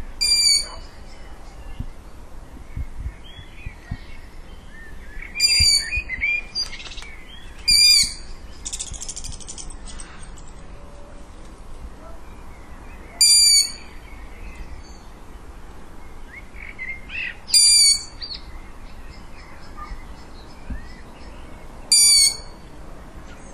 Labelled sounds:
Long-eared Owl (Asio otus)
- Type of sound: begging call